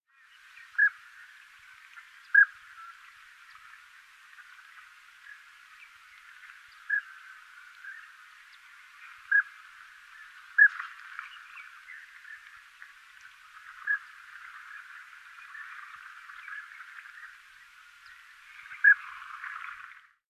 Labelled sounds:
Yellow-billed Pintail (Anas georgica)
- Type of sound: call
- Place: Junin Lake, Junín, Peru
- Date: 2008-08-01 08:00
- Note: ID certainty 100%. (Archiv. tape 535 side A track 61 seq. A)